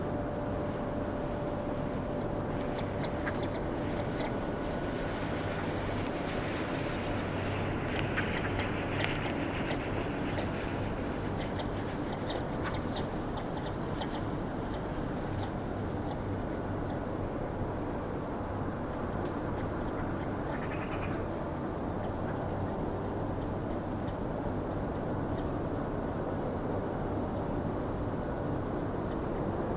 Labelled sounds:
Northern Shoveler (Spatula clypeata)
- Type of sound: nocturnal flight call
- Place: Mouroux, Seine-et-Marne, Île-de-France, France
- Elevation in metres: 140
- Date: 2022-04-18 02:30